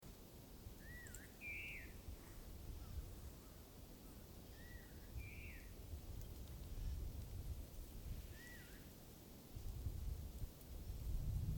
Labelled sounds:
Plain Laughingthrush (Pterorhinus davidi)
- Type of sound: song
- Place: Lingshan Scenic Area, Beijing, China
- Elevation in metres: 1500
- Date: 2022-01-02 13:30